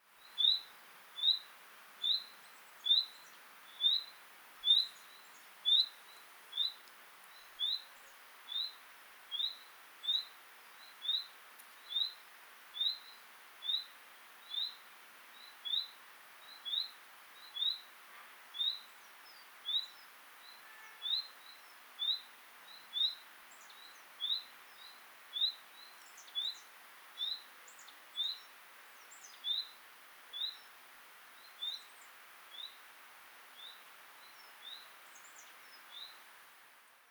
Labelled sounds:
Common Redstart (Phoenicurus phoenicurus)
- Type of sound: alarm call
- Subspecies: phoenicurus
- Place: Les Praz, Chamonix-Mont-Blanc, Haute-Savoie, France
- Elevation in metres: 1100
- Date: 2018-07-17 12:00
- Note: Female near nest / young